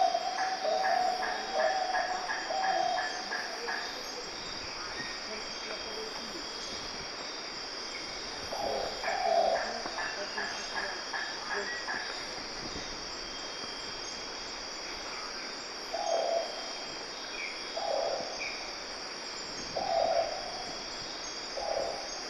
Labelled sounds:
West Solomons Owl (Athene jacquinoti)
- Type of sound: song